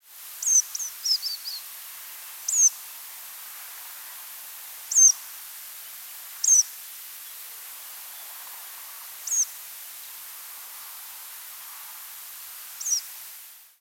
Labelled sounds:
Red-throated Pipit (Anthus cervinus)